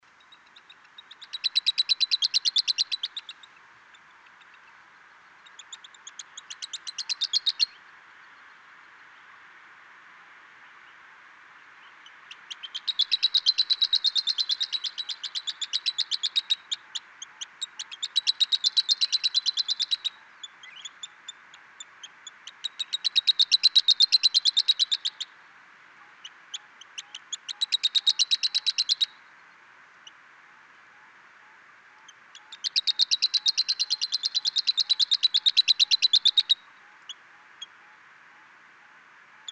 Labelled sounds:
Scale-throated Earthcreeper (Upucerthia dumetaria)
- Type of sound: song
- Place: Embalse El Yeso, Región Metropolitana, Chile
- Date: 2018-11-30 09:30